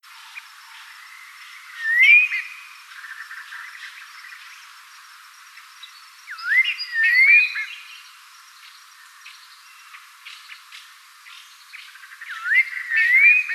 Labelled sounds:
Tanzanian Illadopsis (Illadopsis distans)
- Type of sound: song
- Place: Amani_East_Usambara_Tanzania, Tanzania
- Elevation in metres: 918
- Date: 2022-05-25 07:28